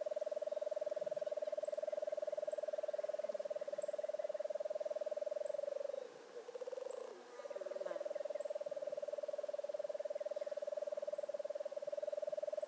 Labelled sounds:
Lesser Nighthawk (Chordeiles acutipennis)
- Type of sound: song